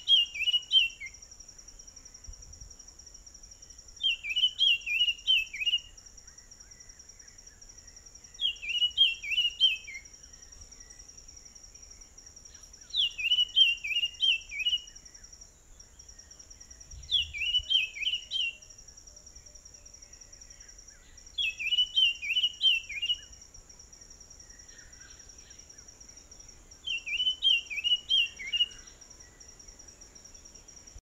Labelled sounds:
White-browed Scrub Robin (Cercotrichas leucophrys)
- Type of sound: song